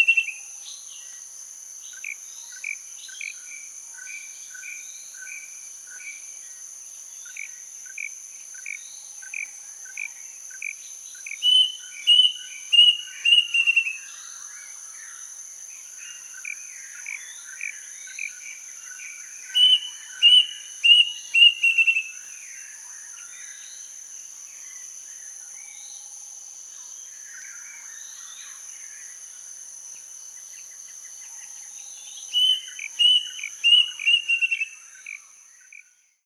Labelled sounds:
Plaintive Cuckoo (Cacomantis merulinus)
- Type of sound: song